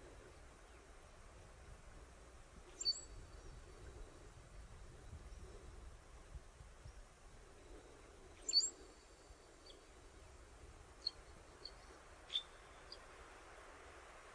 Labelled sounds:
Screaming Cowbird (Molothrus rufoaxillaris)